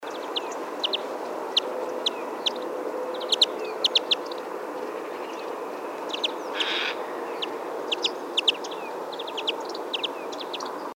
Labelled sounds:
European Greenfinch (Chloris chloris)
- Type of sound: flight call
- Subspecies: chloris
- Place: Eisfeld, Thüringen, Germany
- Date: 2010-10-28